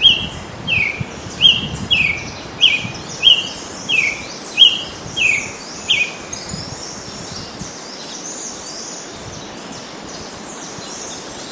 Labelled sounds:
Brazilian Tanager (Ramphocelus bresilia)
- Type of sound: song